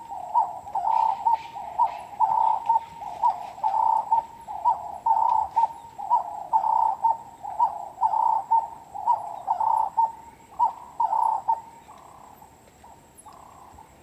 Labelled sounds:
Ring-necked Dove (Streptopelia capicola)
- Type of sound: song